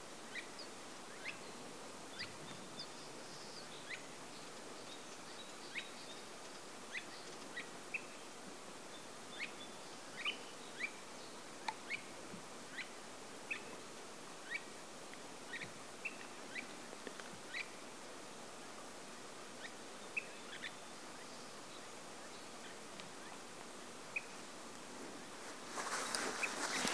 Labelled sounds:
Nutting's Flycatcher (Myiarchus nuttingi)
- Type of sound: call